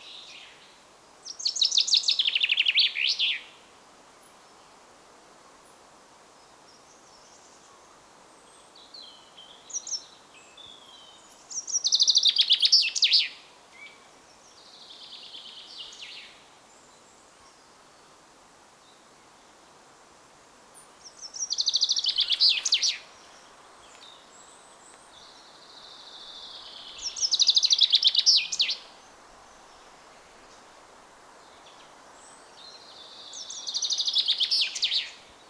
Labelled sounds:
Common Chaffinch (Fringilla coelebs)
- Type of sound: song